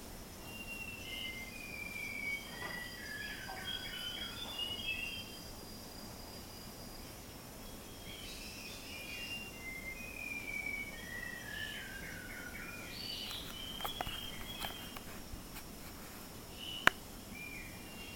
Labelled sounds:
Visayan Shama (Copsychus superciliaris)
- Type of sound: masl approx song